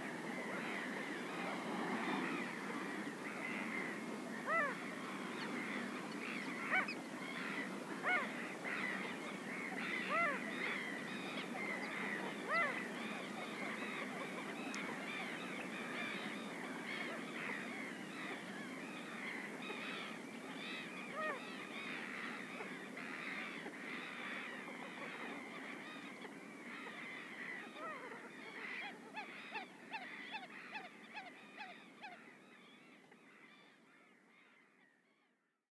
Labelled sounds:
White-backed Stilt (Himantopus melanurus)
- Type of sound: flight call